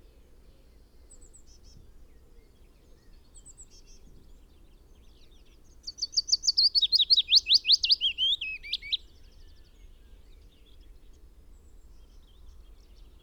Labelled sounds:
Willow Warbler (Phylloscopus trochilus)